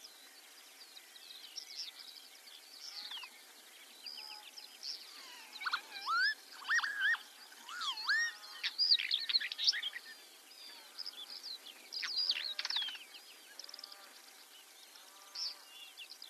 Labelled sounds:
Northern Wheatear (Oenanthe oenanthe)
- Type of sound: song